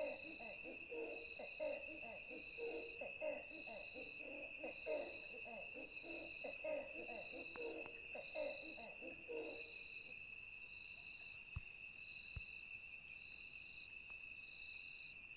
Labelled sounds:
Nkulengu Rail (Himantornis haematopus)
- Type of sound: song